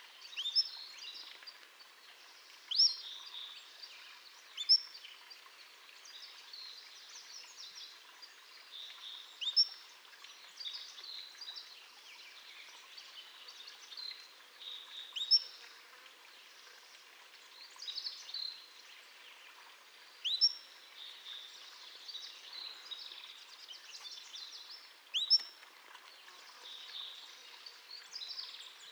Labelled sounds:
Cordilleran Flycatcher (Empidonax occidentalis)
- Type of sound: song